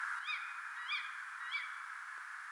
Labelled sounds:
Tawny Owl (Strix aluco)
- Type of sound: call
- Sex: female
- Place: Siebentischwald, Augsburg, Bavarian Swabia, Bavaria(katta 1), Germany
- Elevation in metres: 500
- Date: 2016-02-12 18:00